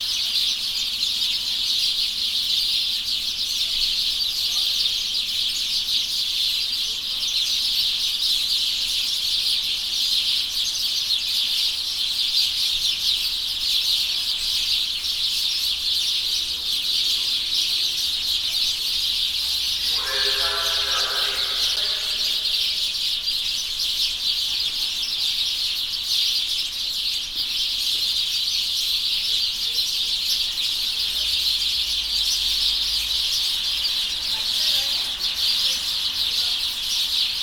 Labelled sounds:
House Sparrow (Passer domesticus)
- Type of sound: call
- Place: Ben Gurion Airport, Ramla, Center District, Israel
- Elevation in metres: 40
- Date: 2019-03-23 05:00
- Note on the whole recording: wildtronics mono amplyfied TAscam DR05 roost